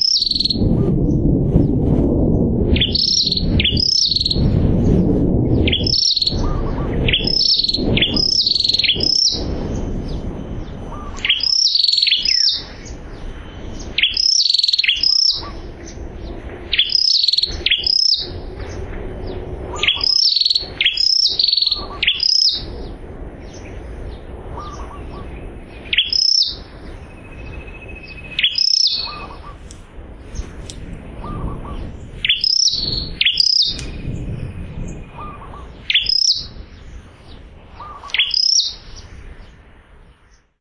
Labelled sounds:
Ashy Tailorbird (Orthotomus ruficeps)
- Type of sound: song